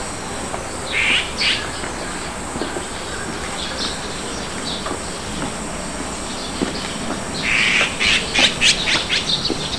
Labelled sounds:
Azure-winged Magpie (Cyanopica cyanus)
- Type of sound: call
- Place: Cheongju, Chungcheongbuk-do, South Korea
- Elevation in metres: 380
- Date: 2014-10-09 08:45